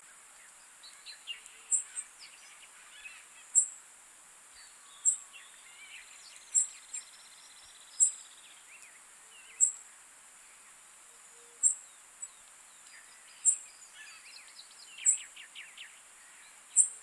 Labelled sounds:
Buff-bridled Inca Finch (Incaspiza laeta)
- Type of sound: call
- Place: Balsas area, Amazonas, Peru
- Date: 2008-01-08 07:10
- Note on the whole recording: ID certainty 100%. (Archiv. tape 527 side A track 115 seq. A)